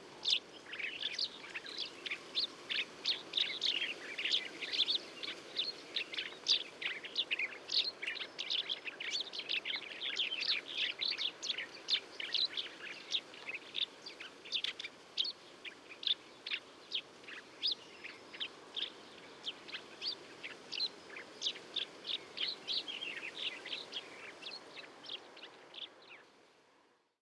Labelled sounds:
Yellow-throated Sparrow (Gymnoris xanthocollis)
- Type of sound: call